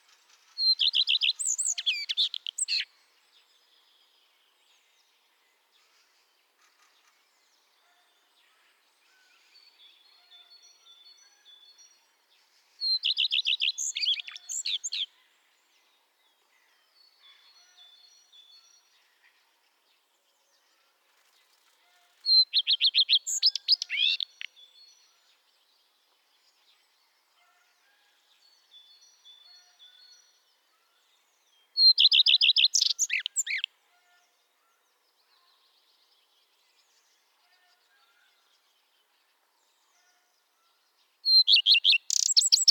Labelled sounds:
Common Redstart (Phoenicurus phoenicurus)
- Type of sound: song
- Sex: male
- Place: Harmsarvet, Falun, Dalarna, Sweden
- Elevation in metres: 180
- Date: 2017-05-21 05:23
- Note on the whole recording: Song close to a birdhouse in a tree close to a farm. Some phrases while hovering in front of the birdhouse